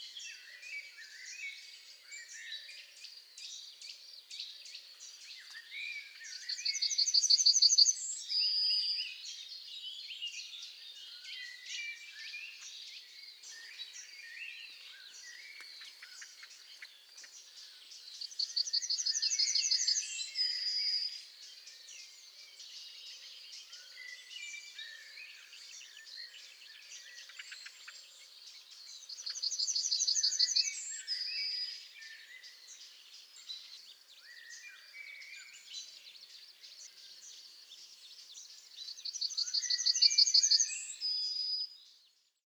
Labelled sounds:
Yellowhammer (Emberiza citrinella)
- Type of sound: song